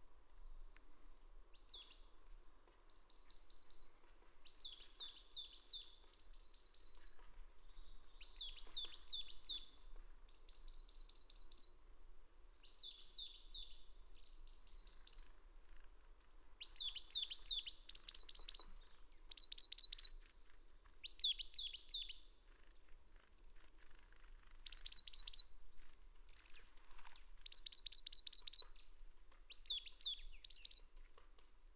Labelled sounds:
Coal Tit (Periparus ater)
- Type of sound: song